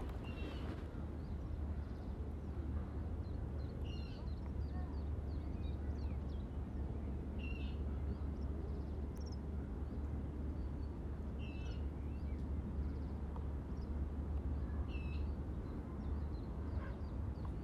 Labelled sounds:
Water Rail (Rallus aquaticus)
- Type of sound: call
- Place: Mykolaiv, Mykolaivs'kyi district, Lviv Oblast, Ukraine
- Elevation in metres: 280
- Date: 2023-04-22 15:30